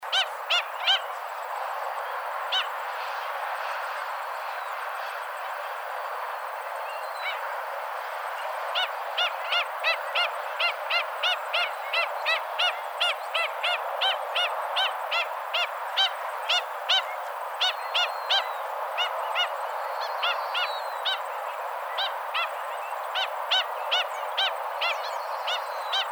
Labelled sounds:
Pied Stilt (Himantopus leucocephalus)
- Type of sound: call
- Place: Ferrymeade Estuary, Christchurch, South Island, New Zealand
- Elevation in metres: 1
- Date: 2010-03-13 16:00
- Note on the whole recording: Calls given from adult bird after interacting with another